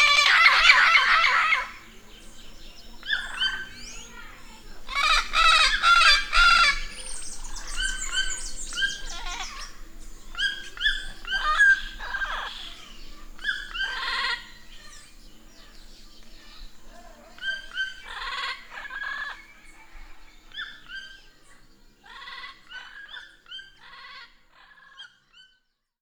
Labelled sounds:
Yellow-crowned Amazon (Amazona ochrocephala)
- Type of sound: song